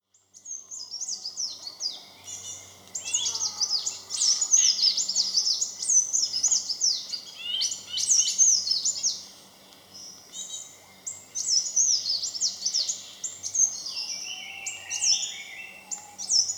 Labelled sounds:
Ruby-cheeked Sunbird (Chalcoparia singalensis)
- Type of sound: song
- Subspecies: interposita
- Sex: male
- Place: Khlong Suan, Khlong Saeng Wildlife Sanctuary, Suratthani Province, Thailand
- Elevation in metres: 110
- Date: 2016-01-31 08:45
- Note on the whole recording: Remarkably vocal male. Appeared to display by flicking its tail while singing